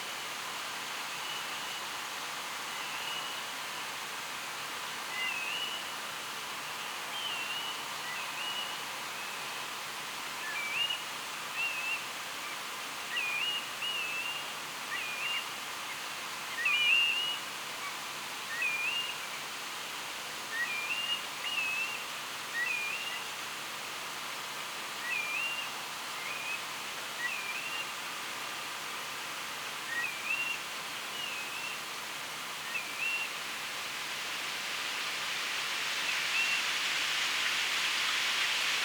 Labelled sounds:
Grey Plover (Pluvialis squatarola)
- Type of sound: nocturnal flight call
- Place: Skanörs södra stadspark, Vellinge Municipality, Skåne län, Sweden
- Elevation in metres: 0
- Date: 2021-08-06 02:11
- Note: Grey plovers with a few calls of Bar-tailed Godwit